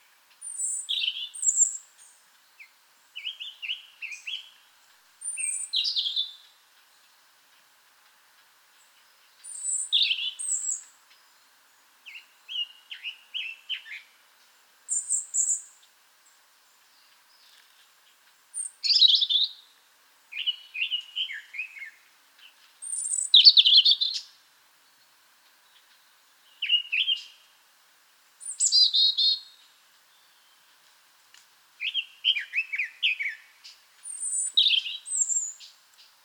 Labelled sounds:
European Robin (Erithacus rubecula)
- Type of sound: song
- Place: Galez, Hautes-Pyrénées, Occitanie, France
- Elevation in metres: 460
- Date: 2019-10-14 10:57